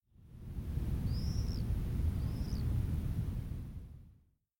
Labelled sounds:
Common Swift (Apus apus)
- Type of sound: flight call
- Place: Ostholstein (near Großenbrode), Schleswig-Holstein, Germany
- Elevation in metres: 0
- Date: 2016-06-02 10:30